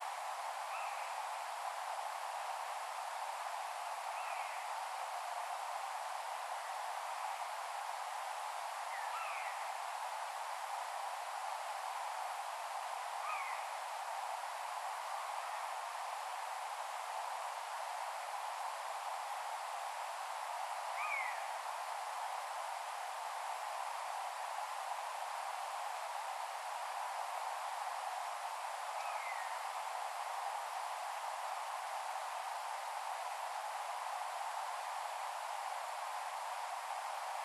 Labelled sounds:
Common Buzzard (Buteo buteo)
- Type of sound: alarm call, flight call
- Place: Siebentischwald, Augsburg, Bavarian Swabia, Bavaria, Germany
- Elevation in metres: 500
- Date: 2015-02-19 12:00
- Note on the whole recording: "alarm call - female(?) - flight call" -- in mixed forest - sound was trapped